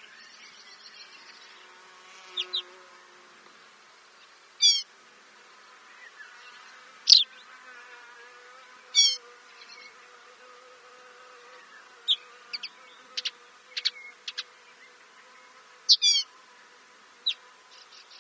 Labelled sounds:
Western Black-eared Wheatear (Oenanthe hispanica)
- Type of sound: song